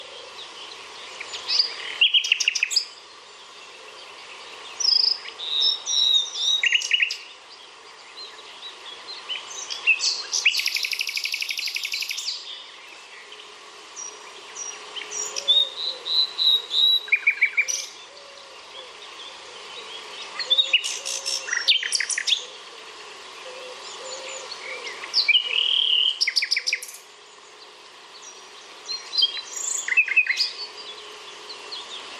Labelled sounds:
Common Nightingale (Luscinia megarhynchos)
- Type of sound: song
- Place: Arrondissement de Périgueux (near Vendoire), Dordogne, Nouvelle-Aquitaine, France
- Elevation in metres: 70
- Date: 2023-04-27 08:00